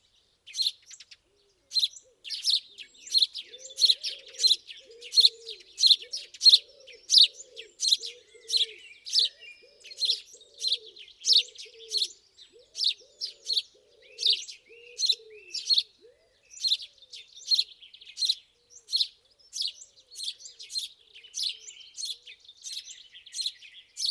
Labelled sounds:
House Sparrow (Passer domesticus)
- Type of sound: call